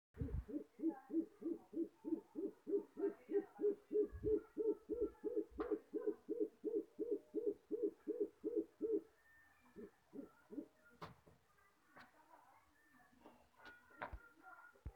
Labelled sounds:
Speckled Pigeon (Columba guinea)
- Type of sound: song
- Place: kwakilusu, oloitoktok, Kenya
- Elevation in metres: 1400
- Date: 2017-07-22 18:39
- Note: a bird singing in the eave of a building